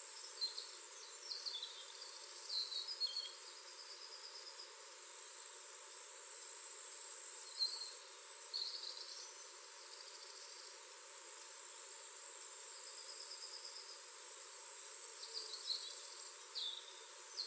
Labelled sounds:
European Robin (Erithacus rubecula)
- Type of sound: song